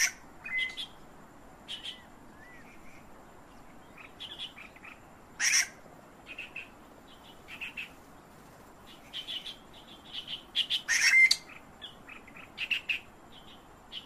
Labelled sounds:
Grey Treepie (Dendrocitta formosae)
- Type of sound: call